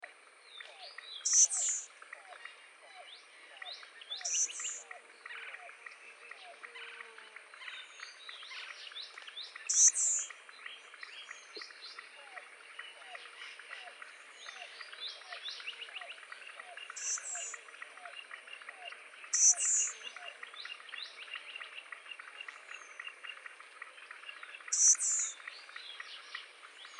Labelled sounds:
Yellow-billed Cuckoo (Coccyzus americanus)
- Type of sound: call, song
- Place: Las Cabras, Álamos, Sonora, Mexico
- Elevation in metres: 300
- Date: 2019-07-24 09:09
- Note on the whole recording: distant bird, singing in the background, working its way closer, eventually seen to fly by me, after which after 2:25 its song came from medium height in a 25 m cottonwood; a different bird gave a short series of guttural calls after 0:37; low pass filter used to reduce the Grassquit, and more could be done in that department; a.k.a. C. a. occidentalis